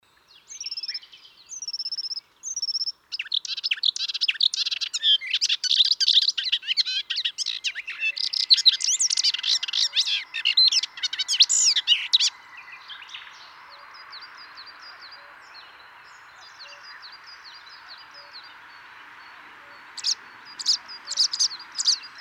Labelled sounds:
Melodious Warbler (Hippolais polyglotta)
- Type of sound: song
- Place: Coll del Bruc, Anoia, Catalunya, Spain
- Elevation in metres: 650
- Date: 2017-05-04 08:30